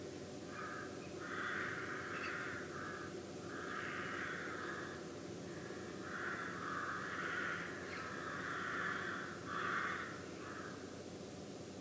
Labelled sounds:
Rook (Corvus frugilegus)
- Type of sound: flight call
- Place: Mirecourt, Vosges, Grand Est, France
- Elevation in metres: 280
- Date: 2021-03-29 01:00